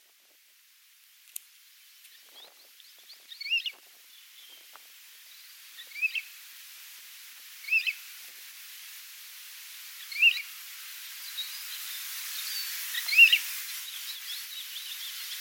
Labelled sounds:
Woodlark (Lullula arborea)
- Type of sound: call
- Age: adult
- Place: Thursley Common NNR, United Kingdom
- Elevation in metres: 60
- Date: 2020-05-18 18:00